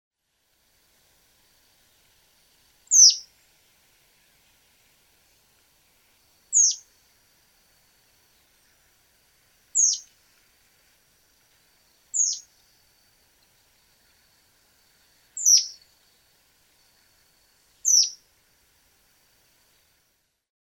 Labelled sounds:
Greenish Elaenia (Myiopagis viridicata)
- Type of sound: call
- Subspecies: viridicata
- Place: Yacutinga Lodge, Andresito, Misiones, Argentina
- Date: 2003-03-21